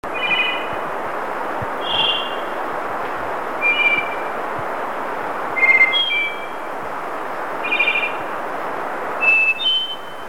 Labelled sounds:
Speckled Nightingale-Thrush (Catharus maculatus)
- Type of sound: song
- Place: Montana Negra: Camp I, s. Cordillera del Condor, Cajamarca, Peru
- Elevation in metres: 1650
- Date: 2002-05-30 6:00
- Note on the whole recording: this bird seems to have a repertoire of 6 phrases that it mixes in more or less random order. score is for the whole cut